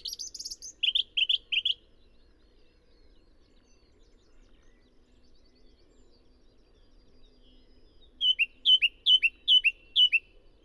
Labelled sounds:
Song Thrush (Turdus philomelos)
- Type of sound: song